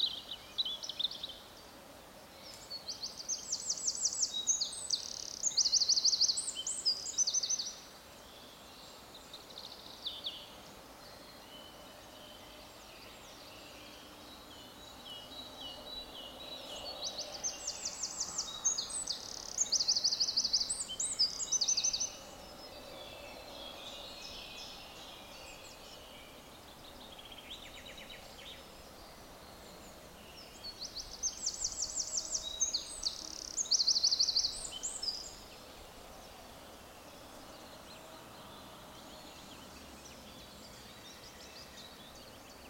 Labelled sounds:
Eurasian Wren (Troglodytes troglodytes)
- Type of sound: song